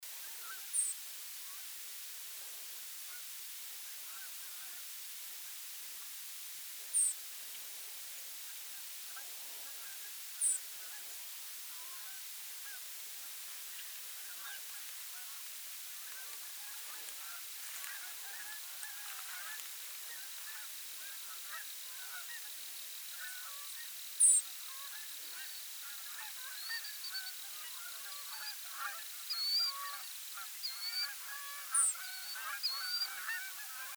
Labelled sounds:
LeConte's Sparrow (Ammospiza leconteii)
- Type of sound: flight call
- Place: Afton Forest Preserve, DeKalb County, Illinois, United States
- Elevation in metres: 260
- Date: 2016-10-30 08:12